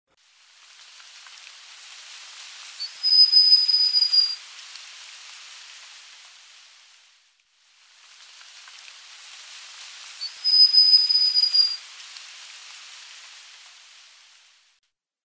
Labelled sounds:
Sickle-winged Guan (Chamaepetes goudotii)
- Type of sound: call, warning call
- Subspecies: fagani
- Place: Pichincha: Tandayapa ridge 3 km SSW Tandayapa, Ecuador
- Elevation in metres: 2200